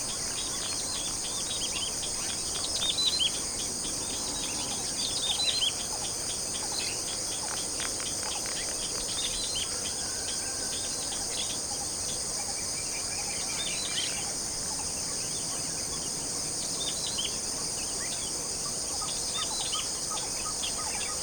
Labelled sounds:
Slaty-breasted Rail (Lewinia striata)
- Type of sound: song